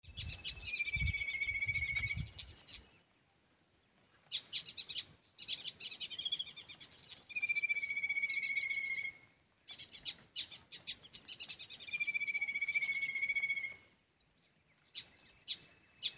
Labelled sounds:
Trilling Cisticola (Cisticola woosnami)
- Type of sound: call, song
- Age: adult
- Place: Arusha National Park, Arusha, Tanzania
- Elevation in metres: 1600
- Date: 2022-12-27 9:46
- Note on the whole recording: different call types from 4 individuals responding to playbacks